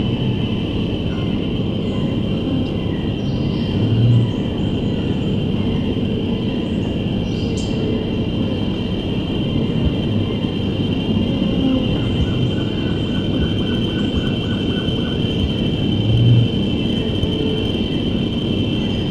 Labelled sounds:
Great Curassow (Crax rubra)
- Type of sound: song
- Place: La Jungla, Los Tuxtlas, Vera Cruz, Mexico
- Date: 2003-04-06 09:30
- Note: ID certainty 95%. (Archiv. tape 161 side B track 3 seq. C)